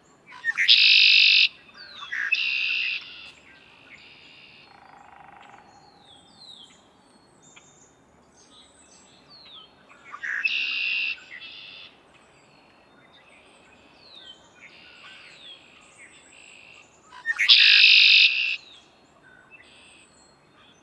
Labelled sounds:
Red-winged Blackbird (Agelaius phoeniceus)
- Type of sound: call